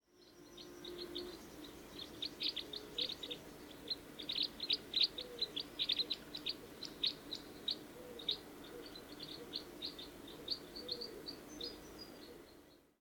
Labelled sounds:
Red Crossbill (Loxia curvirostra)
- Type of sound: flight call
- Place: Dirigentvägen, Sweden
- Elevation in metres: 30
- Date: 2023-07-05 04:30